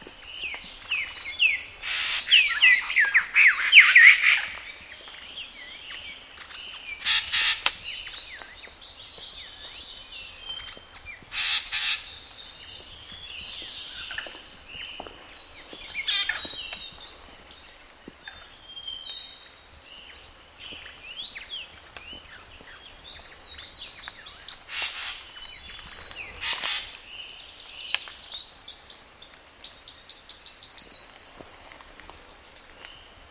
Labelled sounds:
Sulawesi Drongo (Dicrurus montanus)
- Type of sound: call
- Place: Lore Lindu National Park, Sulawesi, Indonesia
- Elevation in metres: 1900
- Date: 2013-09-29 10:00